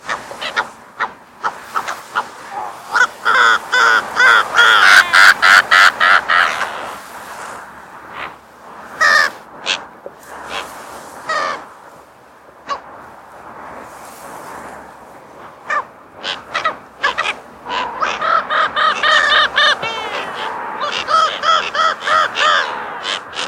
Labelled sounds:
Slender-billed Gull (Chroicocephalus genei)
- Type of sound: call, mating calls
- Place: Hyères, Var, Provence-Alpes-Côte d'Azur, France
- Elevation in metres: 0
- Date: 2017-04-28 09:00